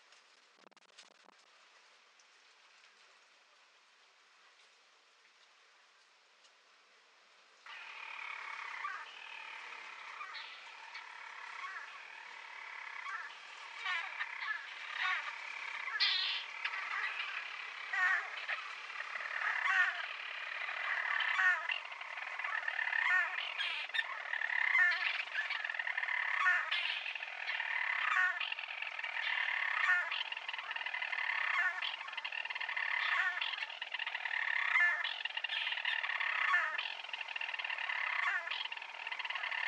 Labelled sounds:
European Storm Petrel (Hydrobates pelagicus)